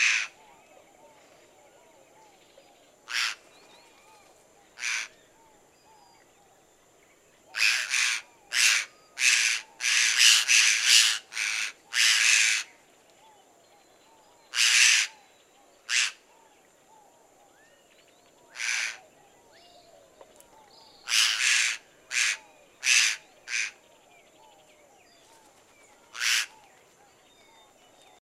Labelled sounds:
White-throated Magpie-Jay (Calocitta formosa)
- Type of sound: call